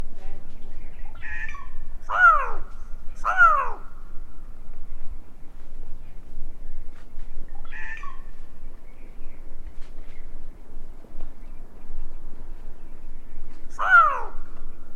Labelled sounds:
Indian Jungle Crow (Corvus culminatus)
- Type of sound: call
- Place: Mount Abu, Sirohi, Rajasthan, India
- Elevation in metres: 1200
- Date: 2019-01-04 08:30